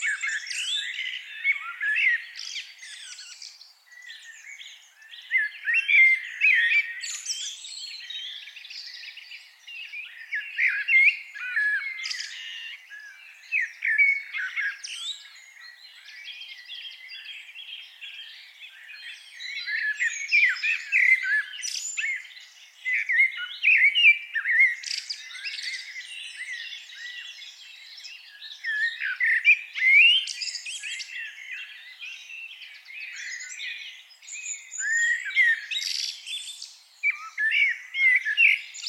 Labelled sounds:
Common Blackbird (Turdus merula)
- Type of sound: song